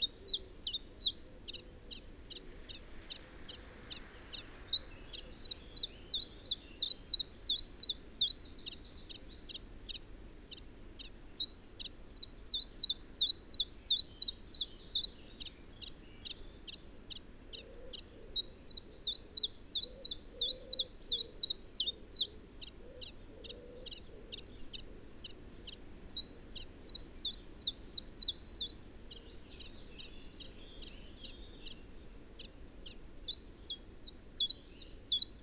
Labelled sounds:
Common Chiffchaff (Phylloscopus collybita)
- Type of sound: song